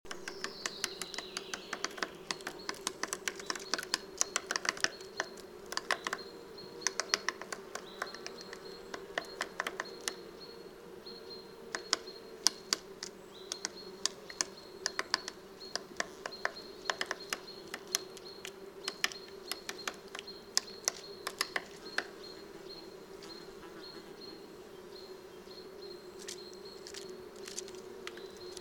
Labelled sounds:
Eurasian Three-toed Woodpecker (Picoides tridactylus)
- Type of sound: feeding
- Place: Tivedens National Park, Västergötland, Sweden
- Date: 2010-07-11 09:37
- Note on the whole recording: Two juvenil feeds